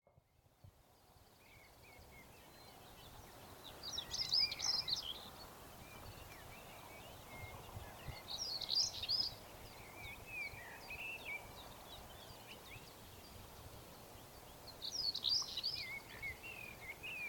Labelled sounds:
European Stonechat (Saxicola rubicola)
- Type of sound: song
- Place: Versante delle Malecoste, Provincia dell'Aquila, Abruzzo, Italy
- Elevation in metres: 1400
- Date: 2022-06-02 07:00
- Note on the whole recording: Singing from a Juniper bush